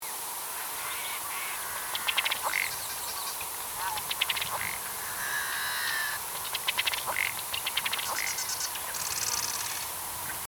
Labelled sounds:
Ruddy Duck (Oxyura jamaicensis)
- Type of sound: display
- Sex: male
- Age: adult
- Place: Catnip Reservoir, Washoe County, Nevada, United States
- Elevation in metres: 1800
- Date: 2019-06-22 11:00
- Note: About 25m away in small lake surrounded by sagebrush steppe